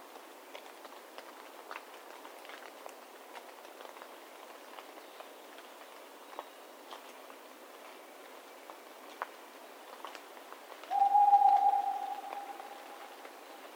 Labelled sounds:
Tawny Owl (Strix aluco)
- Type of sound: song